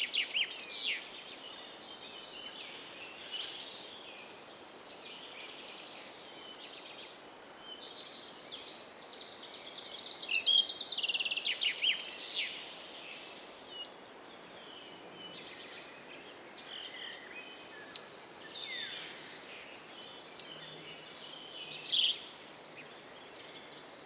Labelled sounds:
Collared Flycatcher (Ficedula albicollis)
- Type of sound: song